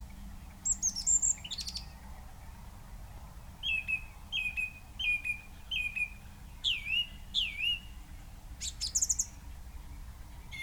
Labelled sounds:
Song Thrush (Turdus philomelos)
- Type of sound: song
- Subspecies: clarkei
- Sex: male
- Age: adult
- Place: Ryedale District, (near Helperthorpe), North Yorkshire, England, United Kingdom
- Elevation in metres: 80
- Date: 0202-03-24 05:17
- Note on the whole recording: Song thrush song ... lav mics to pre-amp to LS14 ... not filtered ... background noise ... mics clipped to twigs ... taken from extended recording